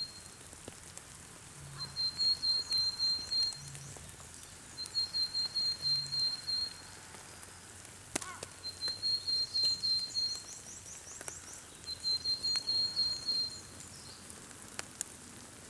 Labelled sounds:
Willow Tit (Poecile montanus)